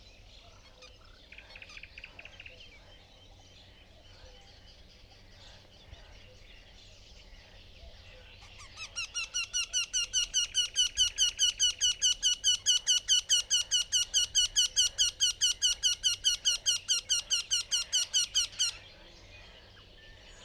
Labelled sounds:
Eurasian Wryneck (Jynx torquilla)
- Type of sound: song